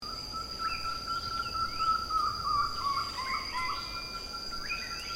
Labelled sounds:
Red-billed Dwarf Hornbill (Lophoceros camurus)
- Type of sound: song
- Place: Mbam et Djerem National Park, WCS research station for Chimpanzee studies, main camp, Cameroon
- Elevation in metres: 750
- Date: 2019-03-04 18:00
- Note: Same male as XC467994 but six minutes later